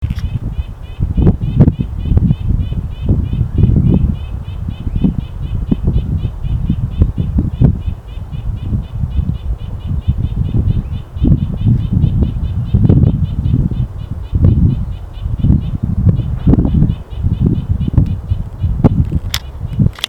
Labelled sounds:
Red-breasted Nuthatch (Sitta canadensis)
- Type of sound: alarm call
- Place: Lake Park (near Lewisville), Denton County, Texas, United States
- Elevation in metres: 160
- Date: 2016-10-28 10:00